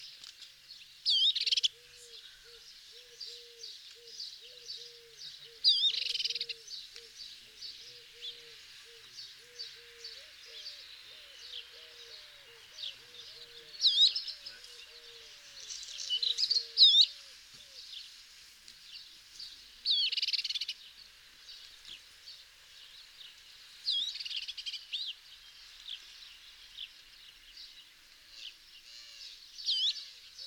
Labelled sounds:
Rock Sparrow (Petronia petronia)
- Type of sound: call
- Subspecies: petronia
- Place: Saint-Pons-de-Mauchiens, Hérault, Languedoc-Roussillon, France
- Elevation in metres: 120
- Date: 2019-05-15 13:00